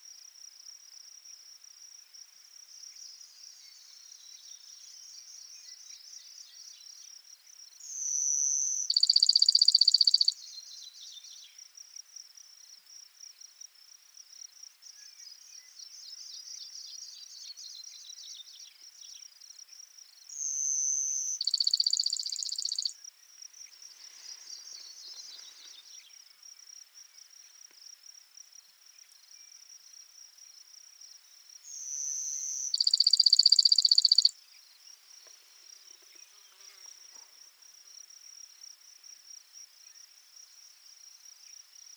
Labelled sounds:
Brewer's Sparrow (Spizella breweri)
- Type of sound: song